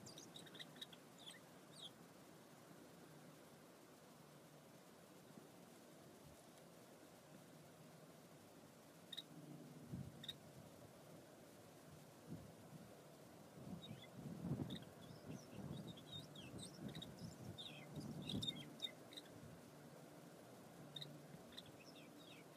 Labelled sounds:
Lapland Longspur (Calcarius lapponicus)
- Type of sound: song